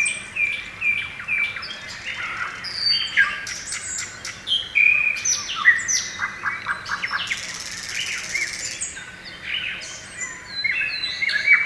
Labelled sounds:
Thrush Nightingale (Luscinia luscinia)
- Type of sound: song